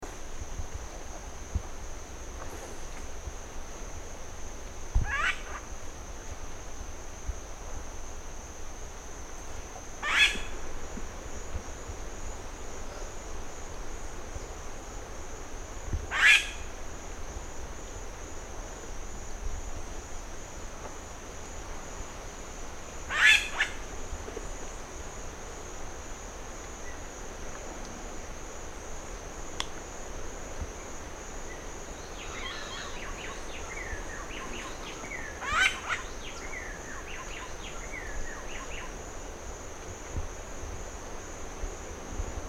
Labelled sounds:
Pale-crested Woodpecker (Celeus lugubris)
- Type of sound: song
- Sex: female
- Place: Nossa Senhora do Livramento, Mato Grosso, Brazil
- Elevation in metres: 130
- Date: 2014-03-28 11:00